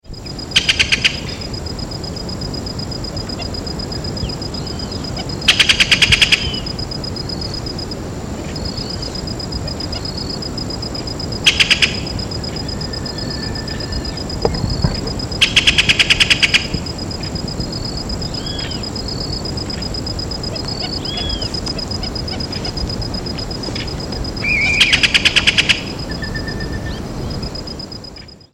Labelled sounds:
Ringed Kingfisher (Megaceryle torquata)
- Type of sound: alarm call, call
- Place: Rio Salobra, Miranda, Mato Grosso do Sul State, Brazil
- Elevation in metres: 120
- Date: 1992-08-09 08:00
- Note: bird perched in side of the river